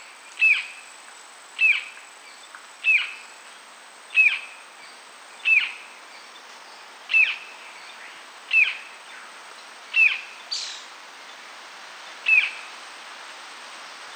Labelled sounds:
White-browed Antbird (Myrmoborus leucophrys)
- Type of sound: alarm call, call
- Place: Rio Guaporé, Reserva Extrativista de Curralinho, Costa Marques, Rondônia, Brazil
- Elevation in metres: 145
- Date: 2001-11-29 15:00
- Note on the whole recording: DCB 377-4